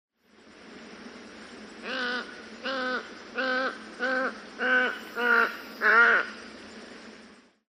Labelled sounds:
Tricolored Heron (Egretta tricolor)
- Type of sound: flight call
- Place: Biolab Road, Canaveral National Seashore, Brevard County, Florida, United States
- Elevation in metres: 0
- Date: 2013-08-15 11:52
- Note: called in flight over marsh